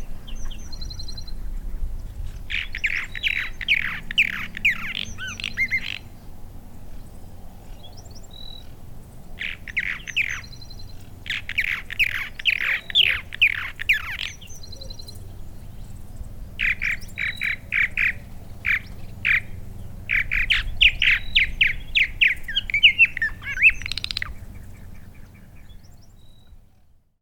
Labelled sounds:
Purple Martin (Progne subis)
- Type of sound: song